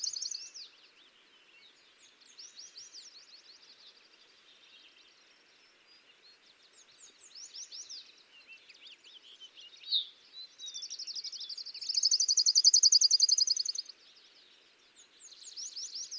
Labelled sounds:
Orange-crowned Warbler (Leiothlypis celata)
- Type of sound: song